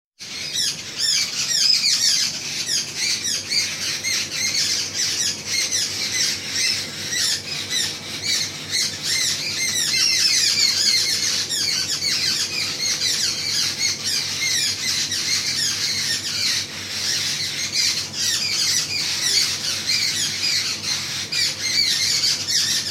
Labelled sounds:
Jungle Babbler (Argya striata)
- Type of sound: Mobbing a pair of Barn owls
- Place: Lucknow, Lucknow, Uttar Pradesh, India
- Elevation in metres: 120
- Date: 2015-08-02 12:53
- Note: A pair of bard owls were sitting on a palm tree (chinese fan palm) and these babblers were mobbing the stationary owls non-stop. The owls kept their cool till nightfall while the babblers continued their calls non-stop